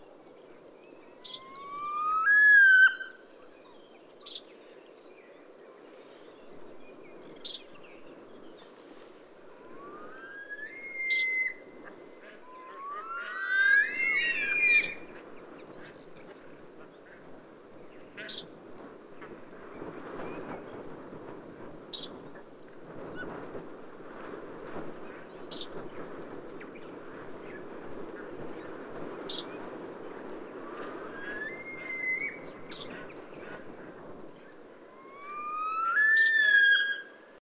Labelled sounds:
Altai Snowcock (Tetraogallus altaicus)
- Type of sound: song